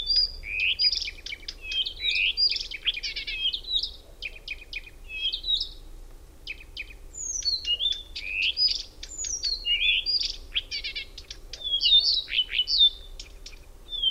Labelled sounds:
Blyth's Reed Warbler (Acrocephalus dumetorum)